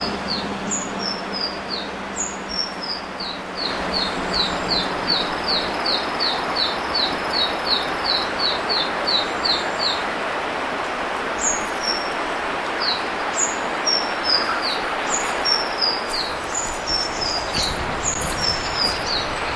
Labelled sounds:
Temminck's Sunbird (Aethopyga temminckii)
- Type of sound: song
- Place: Mount Kinabalu, Jalan Kinabalu, Sabah, Malaysia
- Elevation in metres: 1800
- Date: 2013-08-16 11:00